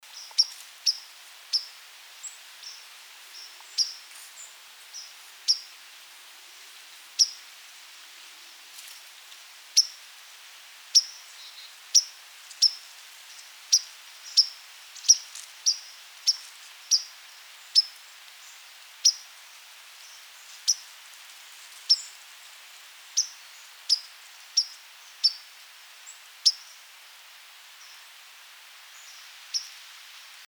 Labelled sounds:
White-throated Sparrow (Zonotrichia albicollis)
- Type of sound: call
- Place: Elsen's Hill, DuPage County, Illinois, United States
- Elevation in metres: 240
- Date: 2016-10-21 08:45